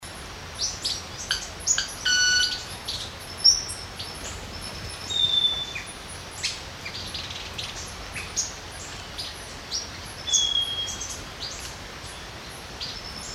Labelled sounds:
Club-winged Manakin (Machaeropterus deliciosus)
- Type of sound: song
- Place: Pichincha: Milpe, Ecuador
- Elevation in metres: 1000
- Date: 2021-04-16 10:42